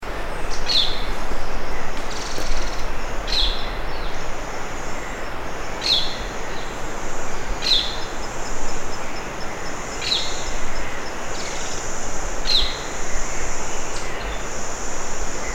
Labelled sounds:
Plain Parakeet (Brotogeris tirica)
- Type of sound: call
- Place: Green Trail, Reserva Ecológica de Guapiaçu, RJ, Brazil
- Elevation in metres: 170
- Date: 2014-08-30 12:58
- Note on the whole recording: Birds calling from high canopy